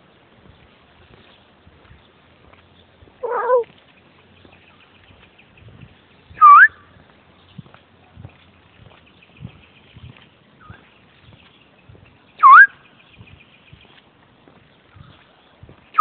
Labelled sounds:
Short-tailed Nighthawk (Lurocalis semitorquatus)